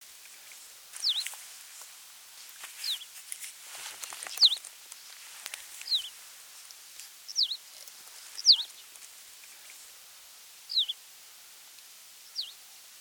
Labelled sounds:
Long-billed Pipit (Anthus similis)
- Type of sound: song
- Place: Lahav, Be'er Sheva, Israel
- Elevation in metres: 460
- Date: 2017-02-25 11:00